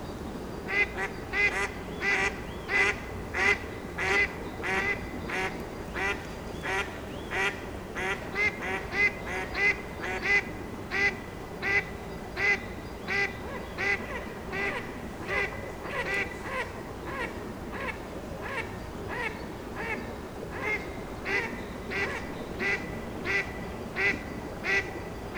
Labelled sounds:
Mallard (Anas platyrhynchos)
- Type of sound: call
- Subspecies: platyrhynchos
- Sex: female
- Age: adult
- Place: Vácrátót, Veresegyházi, Pest County, Hungary
- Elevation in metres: 130
- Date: 2013-03-23 11:30
- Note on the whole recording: Not modified. Females calling (alarming?) on a pond within an arboretum